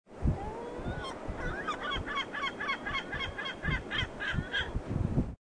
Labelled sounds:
Yellow-legged Gull (Larus michahellis)
- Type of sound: song
- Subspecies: atlantis
- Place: Montaña Clara, Lanzarote, Las Palmas, Canary Islands, Spain
- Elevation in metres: 200
- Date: 2020-02-03 05:00